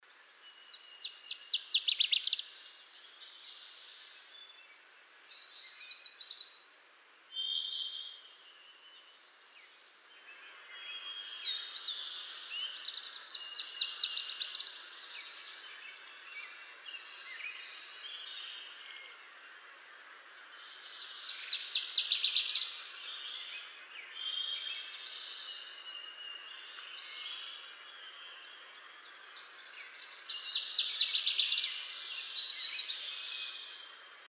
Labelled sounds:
Northern Waterthrush (Parkesia noveboracensis)
- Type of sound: song
- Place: Fish Creek, near Hyder, Alaska, United States
- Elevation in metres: 40
- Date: 2014-06-23 14:06
- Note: 1st recording of this individual